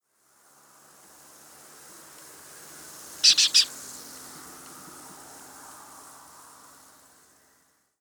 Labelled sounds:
Lesser Kestrel (Falco naumanni)
- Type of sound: call
- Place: San Rocco, Roveré Veronese, Lessinia, Verona, Veneto, Italy
- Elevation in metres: 800
- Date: 2017-08-19 13:00